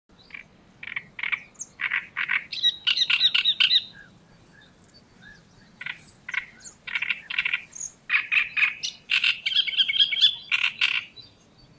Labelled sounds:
Great Reed Warbler (Acrocephalus arundinaceus)
- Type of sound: song
- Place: Oder-Spree (Wulfersdorfer Teich), Brandenburg, Germany
- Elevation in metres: 40
- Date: 2016-04-23 08:15